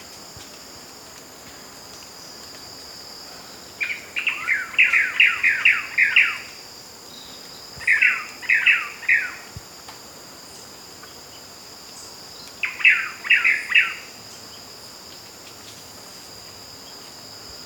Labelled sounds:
Yungas Manakin (Chiroxiphia boliviana)
- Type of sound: call
- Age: adult
- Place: Plataforma, San Martin, Peru
- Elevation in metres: 1600
- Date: 2013-06-26 13:30
- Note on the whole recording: at least two males at a lek